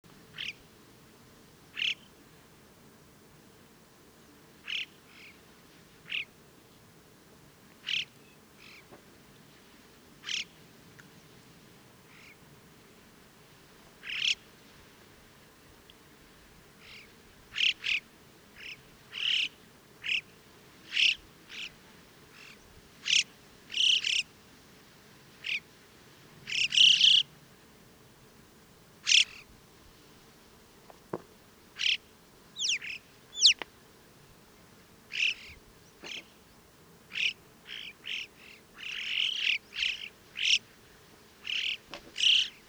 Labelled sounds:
Alpine Chough (Pyrrhocorax graculus)
- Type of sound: call
- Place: Saint-Pierre-de-Chartreuse, Isère, Auvergne-Rhône-Alpes, France
- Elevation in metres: 1700
- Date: 2015-08-04 08:30